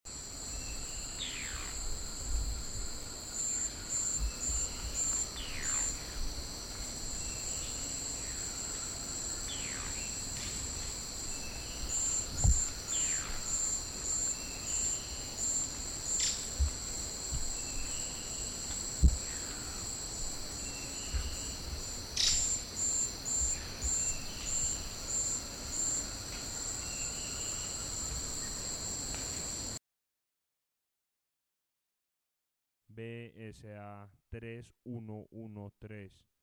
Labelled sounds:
White-plumed Antbird (Pithys albifrons)
- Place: PNN Chiribiquete, cuñaré, Colombia
- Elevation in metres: 350
- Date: 2000-01-11